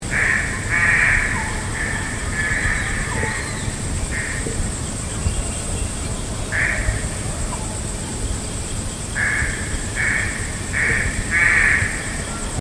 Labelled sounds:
Slender-billed Crow (Corvus enca)
- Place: Mt Merapi, Java, Indonesia
- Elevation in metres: 950
- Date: 1995-11-13 5:10